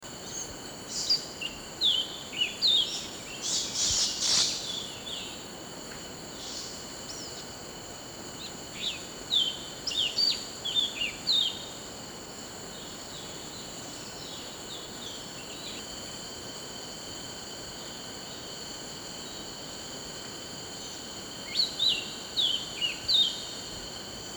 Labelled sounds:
Yellow-throated White-eye (Zosterops metcalfii)
- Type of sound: song
- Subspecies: exiguus
- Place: Vundutara-Pavora River, Choisul, Solomon Islands
- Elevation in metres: 50